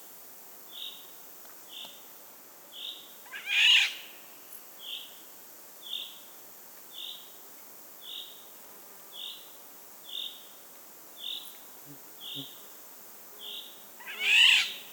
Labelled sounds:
Eurasian Golden Oriole (Oriolus oriolus)